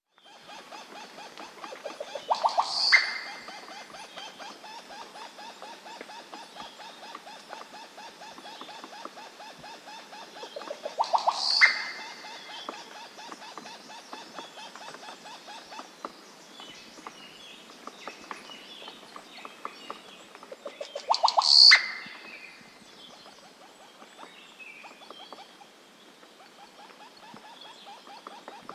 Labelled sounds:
Dusky-green Oropendola (Psarocolius atrovirens)